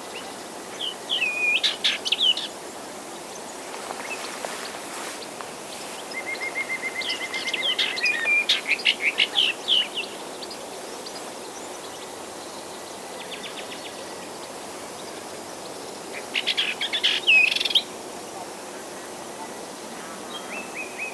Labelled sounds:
Western Orphean Warbler (Curruca hortensis)
- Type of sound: song